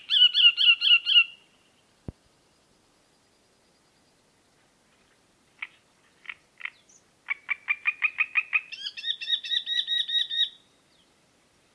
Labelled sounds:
Great Reed Warbler (Acrocephalus arundinaceus)
- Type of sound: song